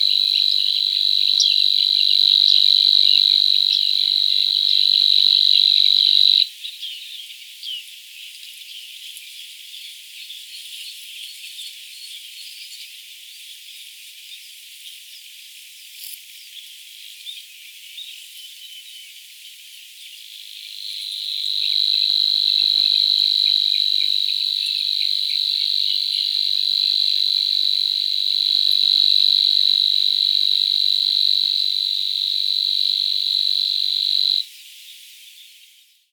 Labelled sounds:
Savi's Warbler (Locustella luscinioides)
- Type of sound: song